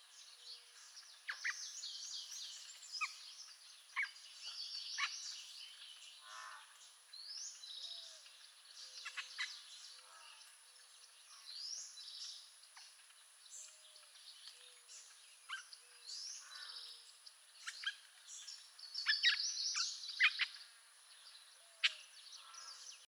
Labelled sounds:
Bullock's Oriole (Icterus bullockii)
- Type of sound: subsong